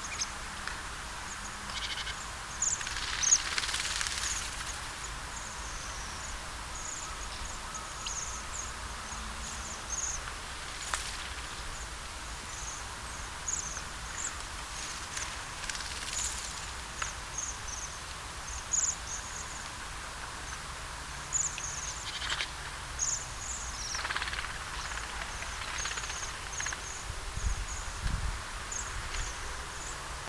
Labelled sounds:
Bohemian Waxwing (Bombycilla garrulus)